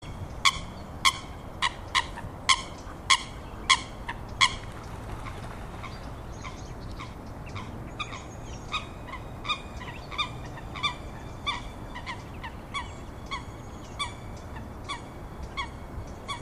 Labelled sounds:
Eurasian Coot (Fulica atra)
- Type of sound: call
- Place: parque del alamillo, sevilla, andalucía, Spain
- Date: 2014-11-10